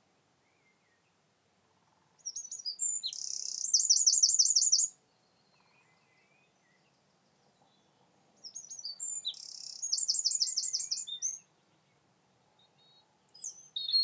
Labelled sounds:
Eurasian Wren (Troglodytes troglodytes)
- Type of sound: song